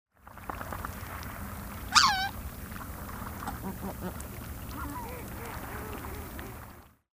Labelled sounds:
Greater White-fronted Goose (Anser albifrons)
- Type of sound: call
- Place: Twin Lakes Golf Course, Willcox, Arizona, United States
- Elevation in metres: 1300
- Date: 2017-12-23 15:04
- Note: about 20